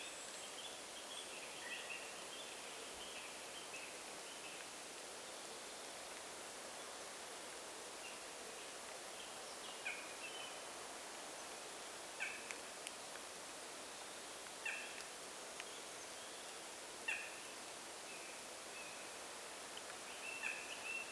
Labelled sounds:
Northern Goshawk (Accipiter gentilis)
- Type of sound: song